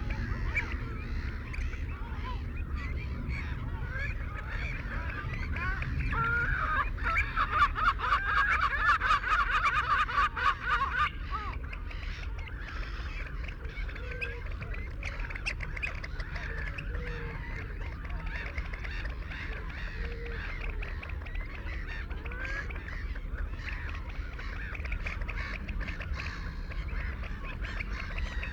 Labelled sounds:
Pied Avocet (Recurvirostra avosetta)